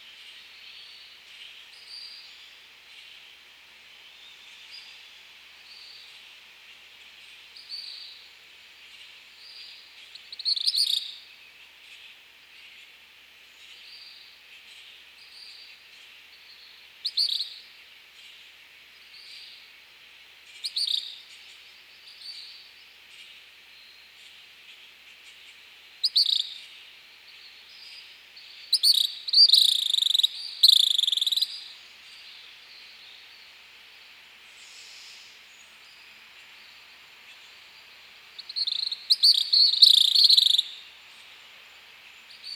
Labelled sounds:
Grey Kingbird (Tyrannus dominicensis)